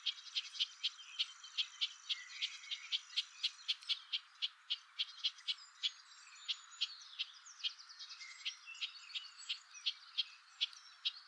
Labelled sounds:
Garden Warbler (Sylvia borin)
- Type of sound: call
- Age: adult
- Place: Dahme-Spreewald (near Heidesee), Brandenburg, Germany
- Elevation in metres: 40
- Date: 2023-05-12 05:13